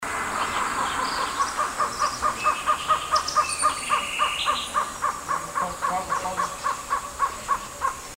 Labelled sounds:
Slaty-tailed Trogon (Trogon massena)
- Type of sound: song
- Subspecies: hoffmanni
- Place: Rincon, Puntarenas, Costa Rica
- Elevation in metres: 0
- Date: 2012-07-03
- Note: Unseen bird singing next to the road in thick forest on a steep slope